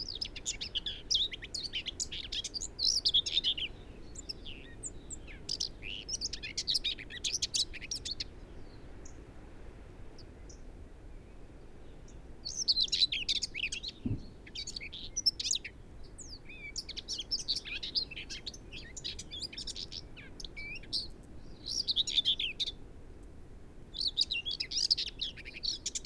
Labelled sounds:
Common Whitethroat (Curruca communis)